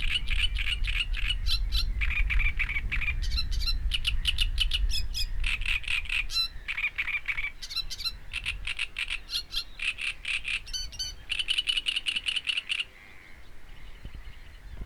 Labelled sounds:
Great Reed Warbler (Acrocephalus arundinaceus)
- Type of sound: song